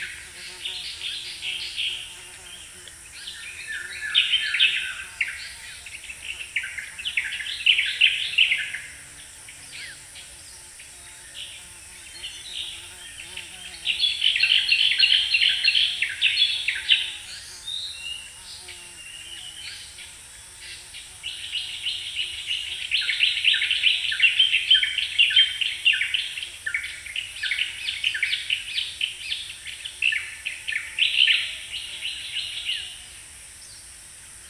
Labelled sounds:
Bronzed Drongo (Dicrurus aeneus)
- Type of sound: song